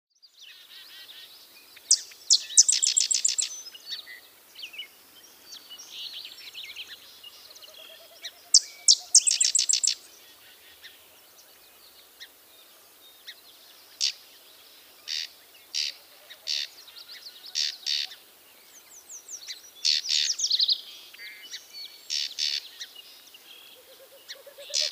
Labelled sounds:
Sedge Wren (Cistothorus stellaris)
- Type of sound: call, song
- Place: Agassiz NWR, Minnesota, United States
- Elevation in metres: 340
- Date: 2011-05-29 09:57